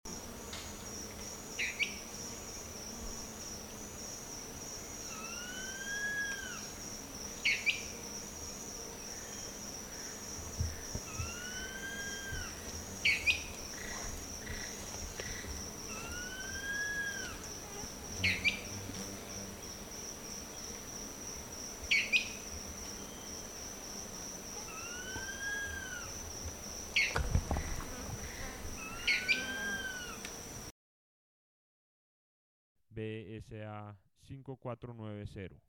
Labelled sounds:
Dwarf Tyrant-Manakin (Tyranneutes stolzmanni)